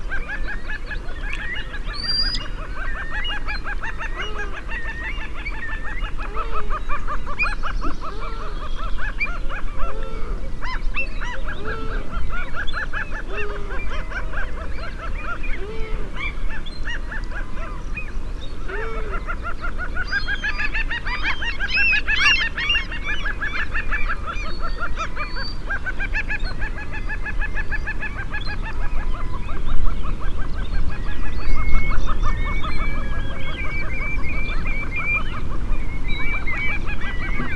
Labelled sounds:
Common Sandpiper (Actitis hypoleucos)